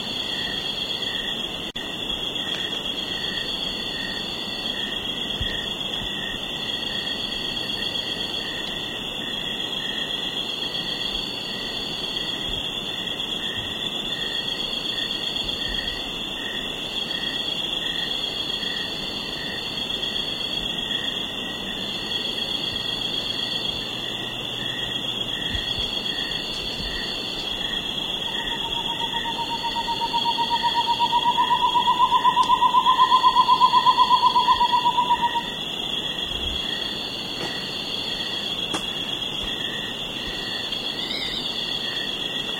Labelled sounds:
Rufescent Screech Owl (Megascops ingens)